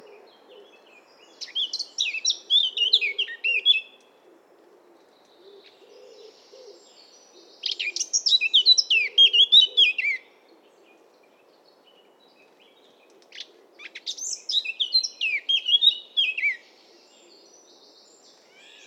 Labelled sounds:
Eurasian Blackcap (Sylvia atricapilla)
- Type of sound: song
- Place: Galez, Hautes-Pyrénées, Occitanie, Barran, France
- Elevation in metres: 460
- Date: 2023-07-16 07:31